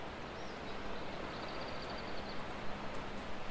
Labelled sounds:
Alpine Swift (Tachymarptis melba)
- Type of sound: begging call
- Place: Baix Empordà (near Begur), Girona, Catalunya, Spain
- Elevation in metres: 90
- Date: 2020-07-05 11:30